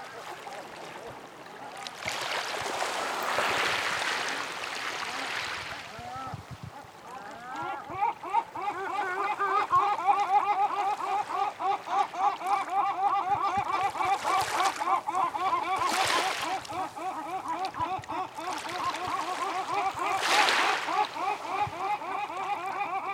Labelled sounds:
Yellow-footed Gull (Larus livens)
- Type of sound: call